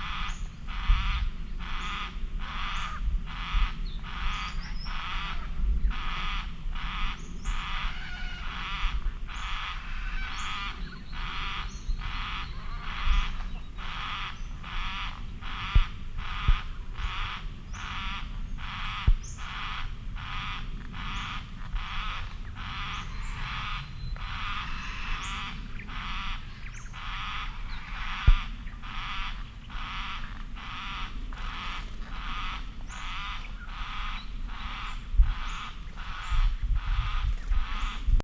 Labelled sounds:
Yellow-tailed Black Cockatoo (Zanda funerea)
- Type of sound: call